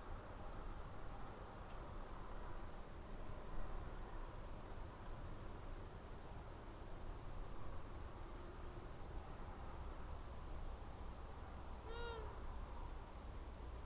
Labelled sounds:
Long-eared Owl (Asio otus)
- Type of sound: song